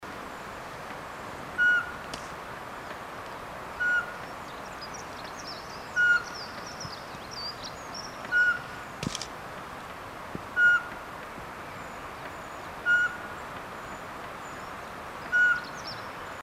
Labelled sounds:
Eurasian Pygmy Owl (Glaucidium passerinum)
- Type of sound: song
- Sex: male
- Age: adult
- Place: Comuna Sadova, Județul Suceava, Romania
- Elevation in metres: 1300
- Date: 2017-05-01 06:30